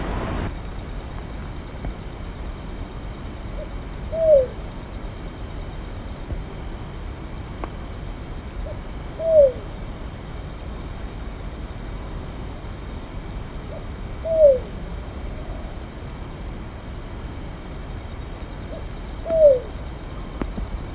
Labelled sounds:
Northern White-faced Owl (Ptilopsis leucotis)
- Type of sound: call
- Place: Mole National Park, Ghana
- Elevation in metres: 460
- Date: 2018-12-21 19:00